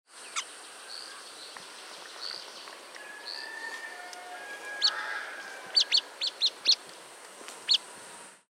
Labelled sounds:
Blue Swallow (Hirundo atrocaerulea)